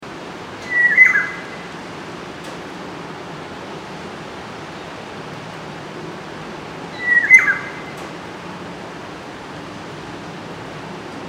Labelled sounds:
Black-Naped Oriole (Oriolus chinensis)
- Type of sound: song
- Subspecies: maculatus
- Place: Malaysia-, Malaysia
- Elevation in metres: 60
- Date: 2009-12-04 08:00